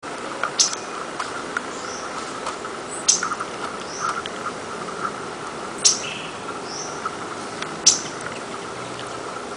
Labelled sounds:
Black-goggled Tanager (Trichothraupis melanops)
- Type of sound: song
- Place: Viçosa, Minas Gerais, Brazil
- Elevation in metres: 800
- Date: 2011-08-20 08:00